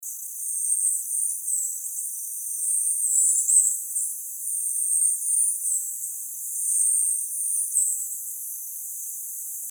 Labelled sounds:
Ecuadorian Piedtail (Phlogophilus hemileucurus)
- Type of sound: song
- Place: Zamora-Chinchipe: Río Bombuscaro, Ecuador
- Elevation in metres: 1000
- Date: 1992-08-31